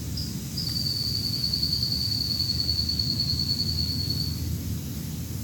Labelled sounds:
White-throated Honeyeater (Melithreptus albogularis)
- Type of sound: alarm call
- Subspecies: inopinatus
- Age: adult, nestling
- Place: Chermside Hills Reserve (near Chermside West), Brisbane City, Queensland, Australia
- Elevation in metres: 40
- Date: 2020-10-11 08:46
- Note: alarm call